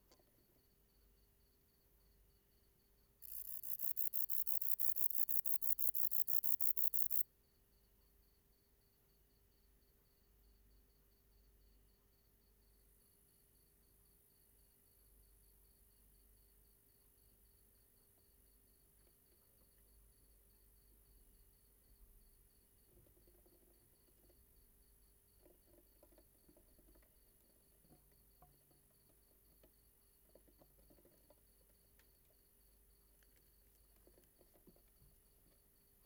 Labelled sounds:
Bicolorana bicolor
- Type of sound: calling song